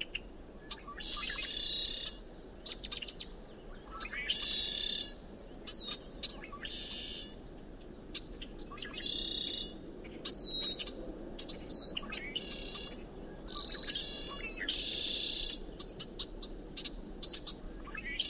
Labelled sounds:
Red-winged Blackbird (Agelaius phoeniceus)
- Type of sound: song